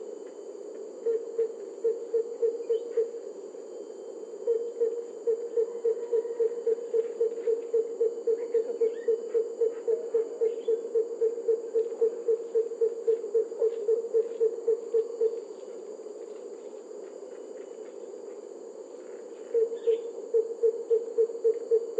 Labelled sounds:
Red-crowned Barbet (Psilopogon rafflesii)
- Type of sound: call
- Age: adult
- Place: Dairy Farm Nature Park, Singapore
- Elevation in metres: 40
- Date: 2022-04-17 10:00